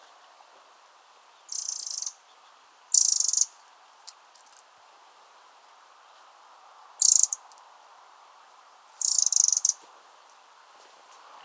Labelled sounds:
Eurasian Wren (Troglodytes troglodytes)
- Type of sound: alarm call
- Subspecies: islandicus
- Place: Southern Region, Iceland
- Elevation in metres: 110
- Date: 2018-08-14 08:00